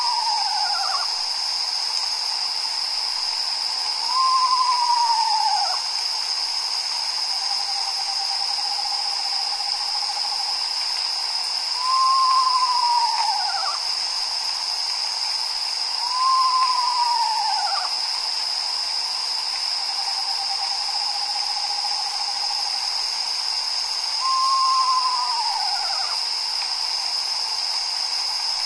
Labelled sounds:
Eastern Screech Owl (Megascops asio)
- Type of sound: song